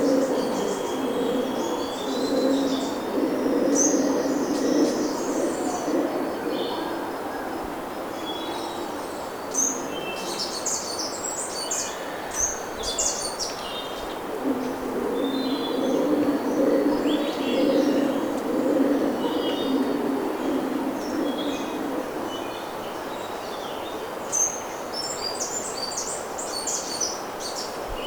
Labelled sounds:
Andean Emerald (Uranomitra franciae)
- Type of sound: song